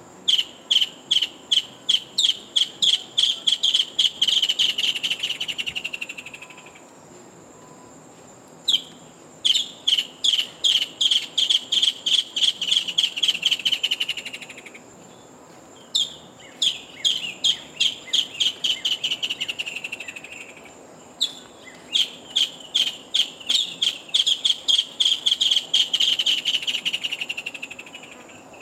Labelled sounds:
Mangrove Kingfisher (Halcyon senegaloides)
- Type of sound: song